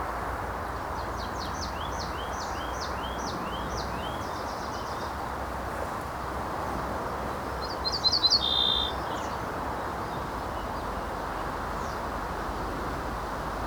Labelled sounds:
Ortolan Bunting (Emberiza hortulana)
- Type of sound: song